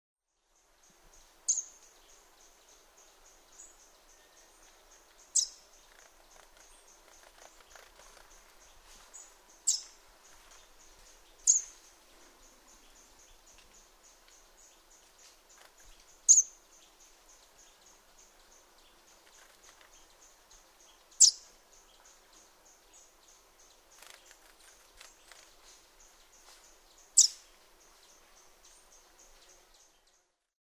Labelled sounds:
Pink-headed Warbler (Cardellina versicolor)
- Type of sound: call
- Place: Vega del Volcan, San Marcos, Guatemala
- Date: 2024-02-14 16:00